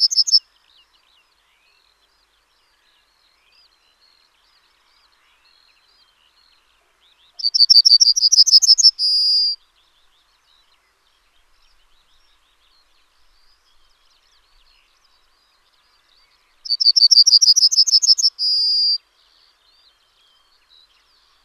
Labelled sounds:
Yellowhammer (Emberiza citrinella)
- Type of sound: song